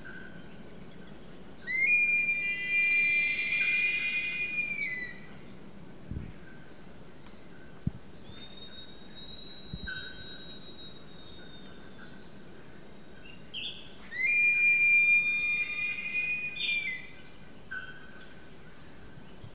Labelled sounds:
Great Black Hawk (Buteogallus urubitinga)
- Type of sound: call